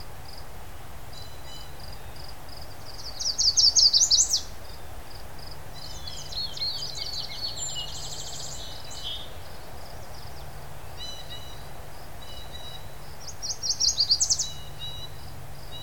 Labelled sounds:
Chestnut-sided Warbler (Setophaga pensylvanica)
- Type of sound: song
- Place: McMaster Conservation Corridor (near Hamilton), Hamilton Division, Ontario, Canada
- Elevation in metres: 110
- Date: 2020-06-14 08:30